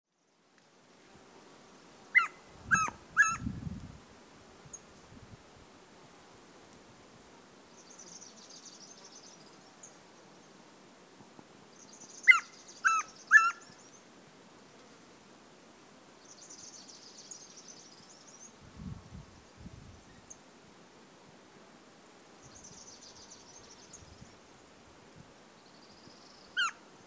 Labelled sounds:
Tawny Antpitta (Grallaria quitensis)
- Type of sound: song
- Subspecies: quitensis
- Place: Lagunas de Manú, Saraguro, Loja, Ecuador
- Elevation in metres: 3400
- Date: 2013-11-07 11:00